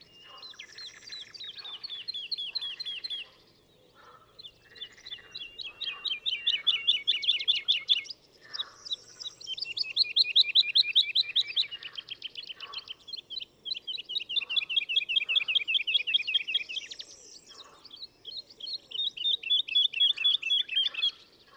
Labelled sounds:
Woodlark (Lullula arborea)
- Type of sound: song
- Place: Arrondissement de Prades (near Arboussols), Pyrénées-Orientales, Occitanie, Marcevol, France
- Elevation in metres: 600
- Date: 2022-05-09 07:30